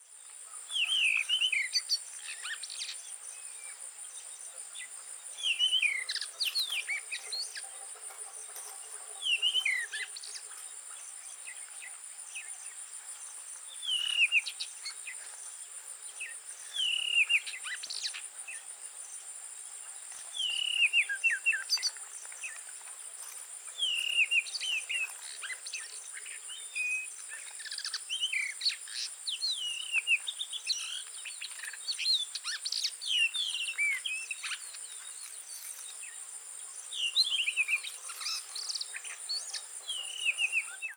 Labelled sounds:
Black Scrub Robin (Cercotrichas podobe)
- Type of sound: song
- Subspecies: podobe
- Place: Lagune de Somone (Dalaal Diam), Senegal
- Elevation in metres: 0
- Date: 2017-10-08 18:00